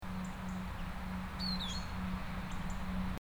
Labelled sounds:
Eurasian Siskin (Spinus spinus)
- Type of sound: call
- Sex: male
- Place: Great Britain, Rutland, England, United Kingdom
- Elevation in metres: 110
- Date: 2022-01-11 10:30
- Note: Call from male amongst flock of c70 birds feeding in alders by canal